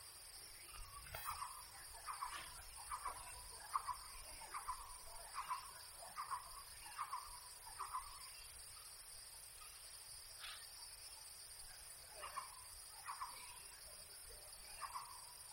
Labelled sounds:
Moustached Barbet (Psilopogon incognitus)
- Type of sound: call